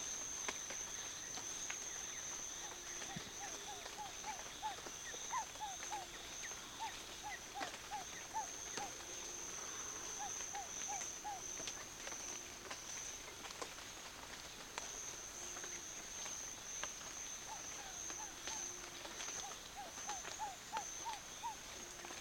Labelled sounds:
Salvin's Curassow (Mitu salvini)
- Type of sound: call